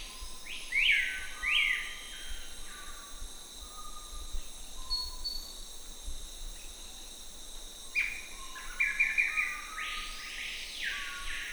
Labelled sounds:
Lawrence's Thrush (Turdus lawrencii)
- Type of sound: song